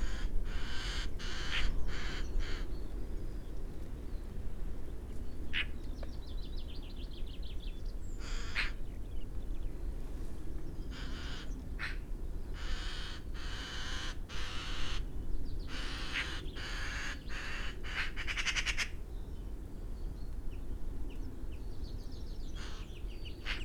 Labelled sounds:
Eurasian Magpie (Pica pica)